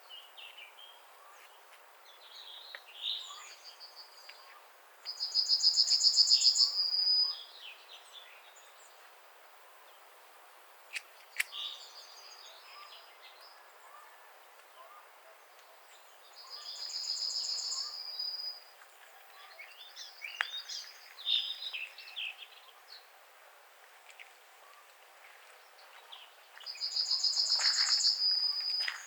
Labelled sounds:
Yellowhammer (Emberiza citrinella)
- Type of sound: song